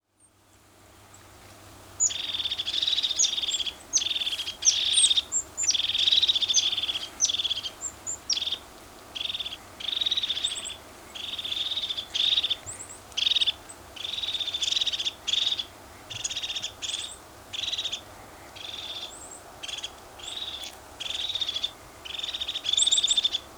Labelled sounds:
European Crested Tit (Lophophanes cristatus)
- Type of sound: alarm call
- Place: Jennes Sø, Grenen, Skagen, Frederikshavn Municipality, North Denmark Region, Denmark
- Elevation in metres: 0
- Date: 2019-10-29 11:00